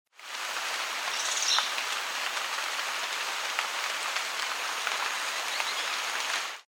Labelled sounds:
Tschudi's Woodcreeper (Xiphorhynchus chunchotambo)
- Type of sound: call
- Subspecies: brevirostris
- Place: Megantoni Camp 1, Cusco dept., Peru
- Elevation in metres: 1100
- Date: 2004-04-27 13:00